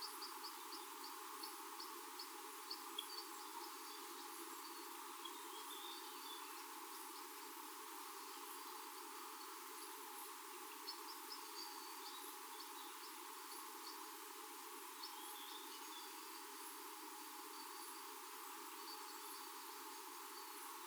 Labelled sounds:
Common Blackbird (Turdus merula)